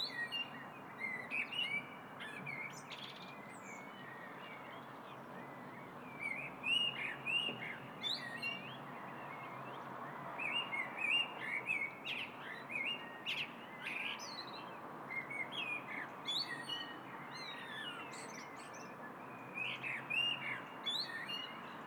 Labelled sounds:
Common Blackbird (Turdus merula)
- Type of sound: song